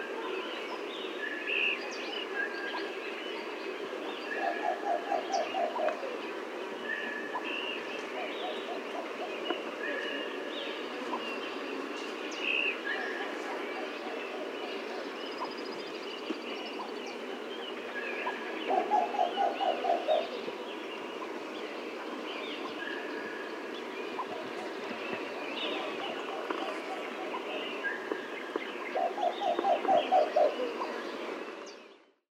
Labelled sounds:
White-throated Tapaculo (Scelorchilus albicollis)